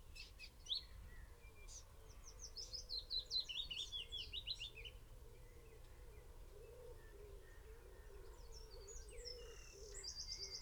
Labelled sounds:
Willow Warbler (Phylloscopus trochilus)